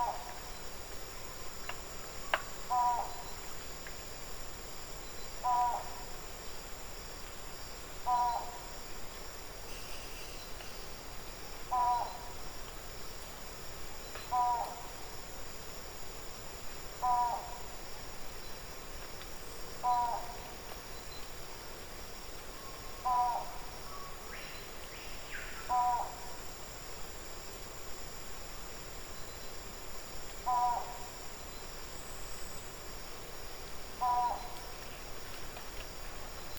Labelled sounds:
Broad-billed Motmot (Electron platyrhynchum)
- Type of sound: song